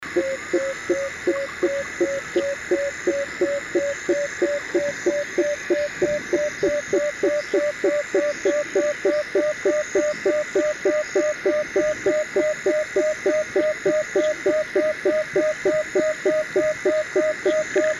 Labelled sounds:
Chestnut-headed Flufftail (Sarothrura lugens)
- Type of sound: song
- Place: Mutinondo Wilderness, Northern Province, Zambia
- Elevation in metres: 1500
- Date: 2021-12-19